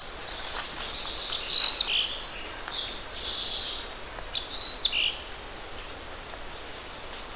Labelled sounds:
Mexican Chickadee (Poecile sclateri)
- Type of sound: song
- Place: Barranca Rancho Liebre, Sinaloa, Mexico
- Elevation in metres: 1900
- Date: 2002-04-03 11:00
- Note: ID certainty 90%. (Archiv. tape 146 side A track 5 seq. A)